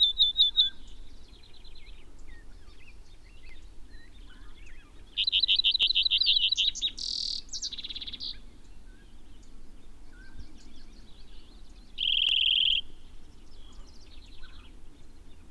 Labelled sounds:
Rock Wren (Salpinctes obsoletus)
- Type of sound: song